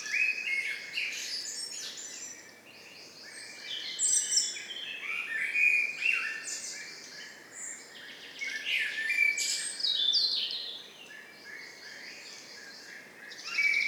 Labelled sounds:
Common Blackbird (Turdus merula)
- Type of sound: song